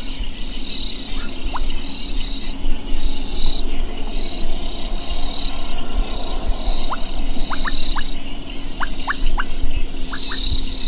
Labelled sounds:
Pauraque (Nyctidromus albicollis)
- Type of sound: song